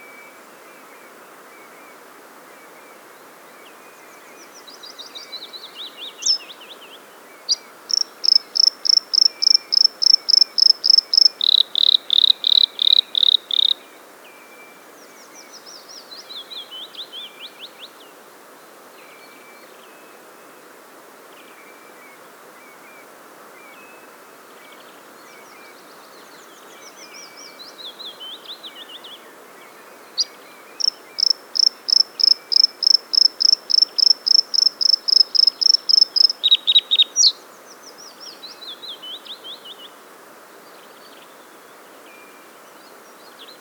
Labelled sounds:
Bluethroat (Luscinia svecica)
- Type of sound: song